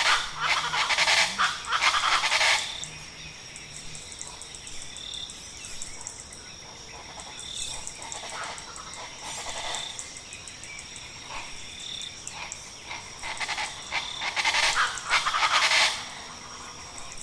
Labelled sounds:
Colombian Chachalaca (Ortalis columbiana)
- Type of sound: song